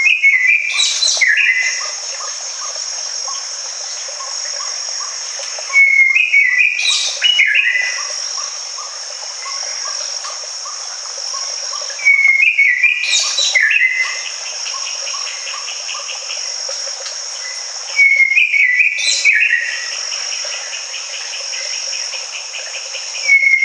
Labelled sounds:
Crossley's Ground Thrush (Geokichla crossleyi)
- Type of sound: song